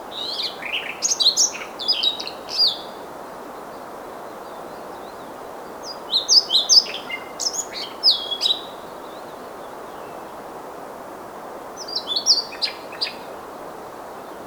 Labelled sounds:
Siberian Rubythroat (Calliope calliope)